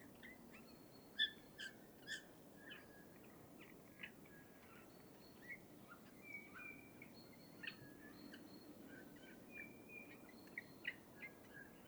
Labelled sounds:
Eurasian Bullfinch (Pyrrhula pyrrhula)
- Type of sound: song